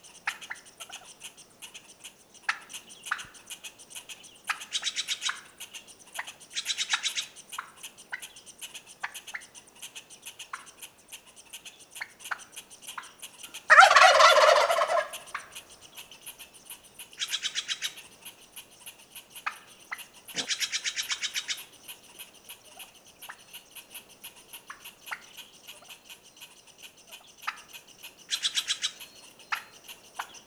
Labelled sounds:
Wild Turkey (Meleagris gallopavo)
- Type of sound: alarm call, call, song
- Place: Boulder Mountain Park, Boulder, Colorado, USA, United States
- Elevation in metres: 1700
- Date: 2015-05-31 05:34
- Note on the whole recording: Turkeys gone wild